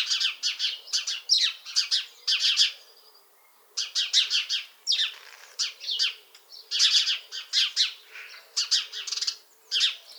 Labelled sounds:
House Sparrow (Passer domesticus)
- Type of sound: song